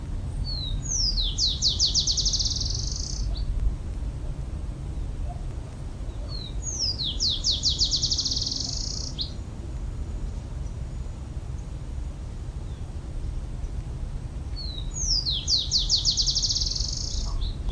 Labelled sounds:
Black-chinned Sparrow (Spizella atrogularis)
- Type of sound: song
- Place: Sierra Morelos, Toluca, Estado de México, Mexico
- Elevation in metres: 2800
- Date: 2021-08-21 08:30